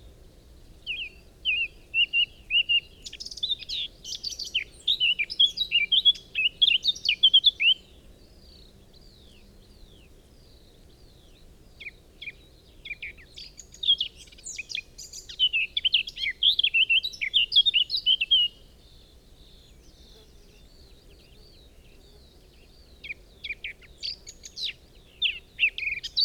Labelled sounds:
Eurasian Blackcap (Sylvia atricapilla)
- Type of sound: song